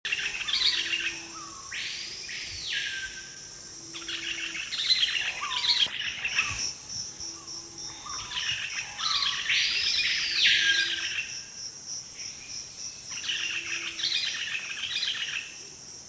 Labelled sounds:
Yellow-billed Nunbird (Monasa flavirostris)
- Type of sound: song
- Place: Allpahuayo-Mishana Reserve, Loreto, Peru
- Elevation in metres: 100
- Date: 2006-02-13